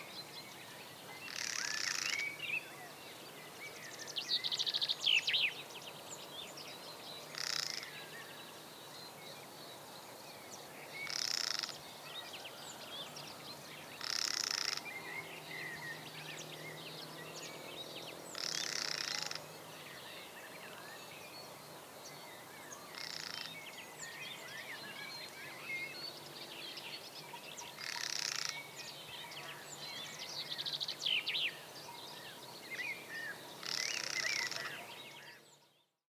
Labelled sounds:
Mistle Thrush (Turdus viscivorus)
- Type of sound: call